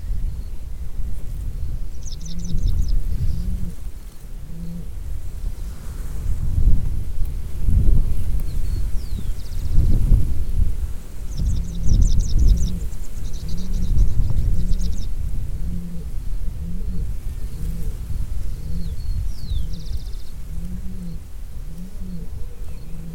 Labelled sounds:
Greater Yellow Finch (Sicalis auriventris)
- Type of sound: song